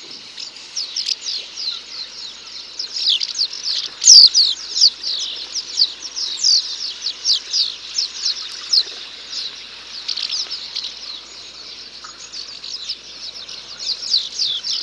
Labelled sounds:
Common House Martin (Delichon urbicum)
- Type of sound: song